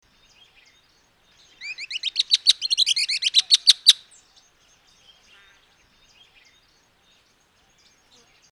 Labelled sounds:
Grey-headed Kingfisher (Halcyon leucocephala)
- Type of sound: song
- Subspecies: leucocephala
- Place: Gibe Gorge, Ethiopia
- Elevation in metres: 1600
- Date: 2015-01-12 08:30
- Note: song? from a bird perched fairly high in a large tree over a drying oxbox off a large river